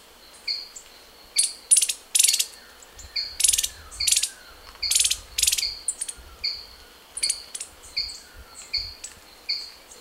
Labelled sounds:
Grey-crowned Tetraka (Xanthomixis cinereiceps)